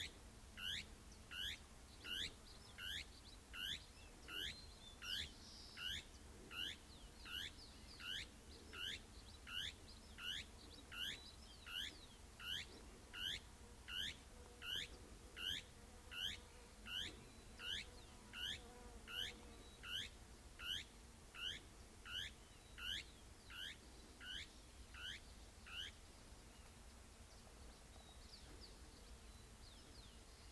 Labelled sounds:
Dusky Tapaculo (Scytalopus fuscus)
- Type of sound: song